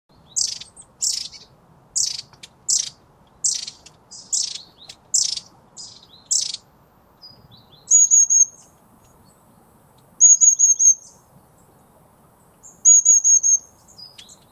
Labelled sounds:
Long-tailed Tit (Aegithalos caudatus)
- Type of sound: call
- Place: Oder-Spree (near Spreenhagen), Brandenburg, Germany
- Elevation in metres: 40
- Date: 2018-09-23 08:34